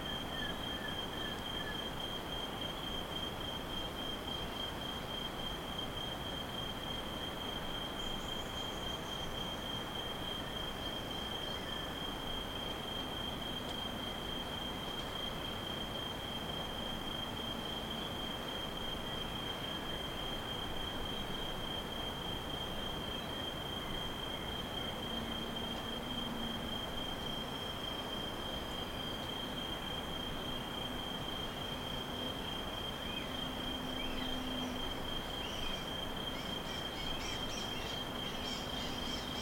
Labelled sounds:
Gorgeted Wood Quail (Odontophorus strophium)
- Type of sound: call